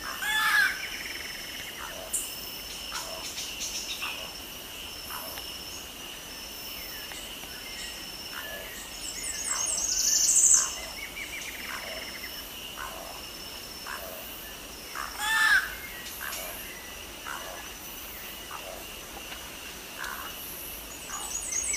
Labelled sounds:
Spot-billed Toucanet (Selenidera maculirostris)
- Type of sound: call